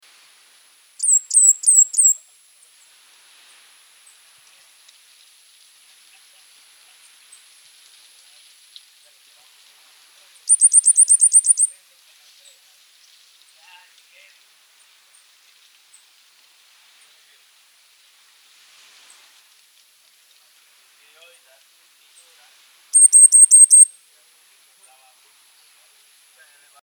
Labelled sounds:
Yellow-faced Grassquit (Tiaris olivaceus)
- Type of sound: song
- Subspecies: ravidus
- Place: Coiba Island, Panama
- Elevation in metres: 10
- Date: 2016-12-24